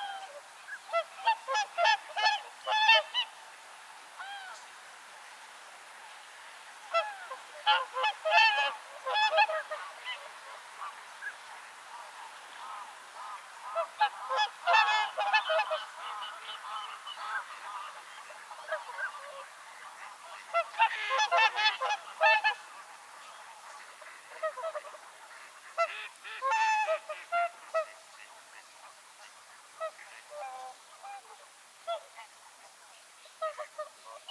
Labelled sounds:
Whooper Swan (Cygnus cygnus)